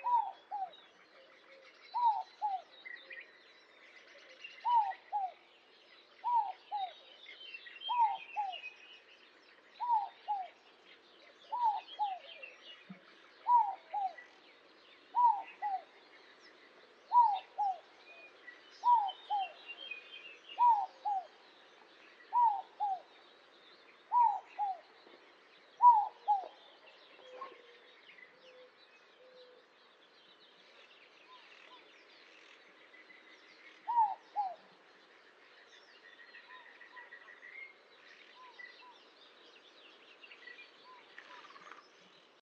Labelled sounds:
Inca Dove (Columbina inca)
- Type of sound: song